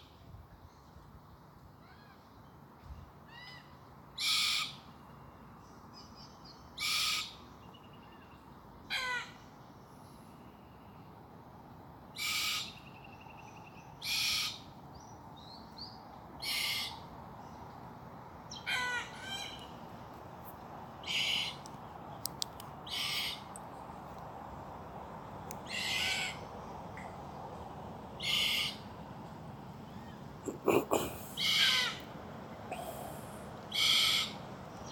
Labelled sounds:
Red-tailed Black Cockatoo (Calyptorhynchus banksii)